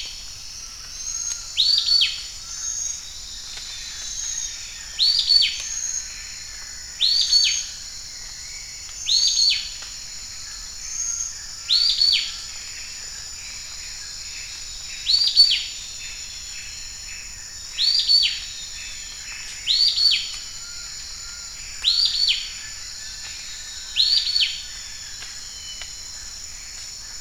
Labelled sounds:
Dot-backed Antbird (Hylophylax punctulatus)